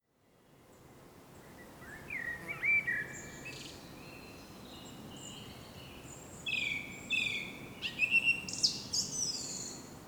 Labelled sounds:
Song Thrush (Turdus philomelos)
- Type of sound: song
- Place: Naturpark Stromberg-Heuchelberg, Baden-Württemberg, Germany
- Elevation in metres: 340
- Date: 2017-06-27 17:15